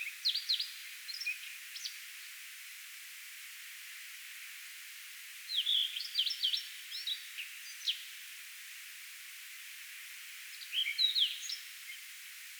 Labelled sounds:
Siberian Rubythroat (Calliope calliope)
- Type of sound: song